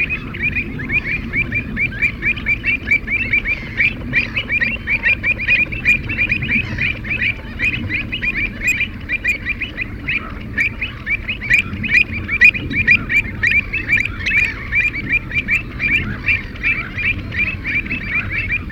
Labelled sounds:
Pied Avocet (Recurvirostra avosetta)